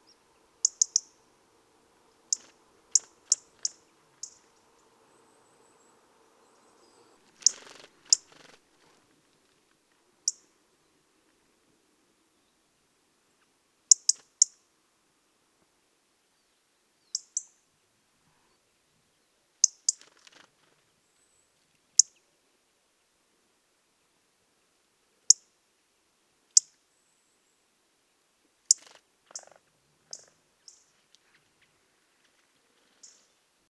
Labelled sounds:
European Robin (Erithacus rubecula)
- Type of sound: song